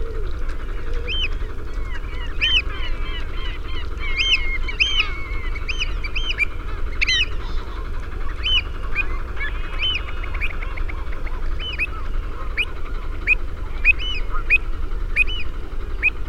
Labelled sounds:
Pied Avocet (Recurvirostra avosetta)